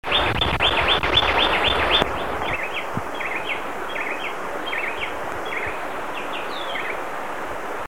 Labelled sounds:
Bar-winged Wood Wren (Henicorhina leucoptera)
- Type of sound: song
- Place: Montana Negra: Camp IV, s. Cordillera del Condor, Cajamarca, Peru
- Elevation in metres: 2450
- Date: 2003-08-21